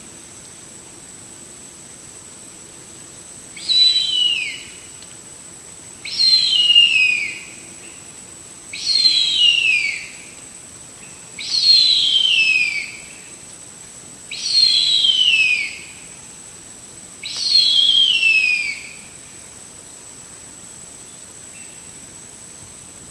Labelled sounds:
Harpy Eagle (Harpia harpyja)
- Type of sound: alarm call
- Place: Paramana (South), Matoury, French Guiana
- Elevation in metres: 10
- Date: 2016-05-14 16:10
- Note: alarm call by female near the nest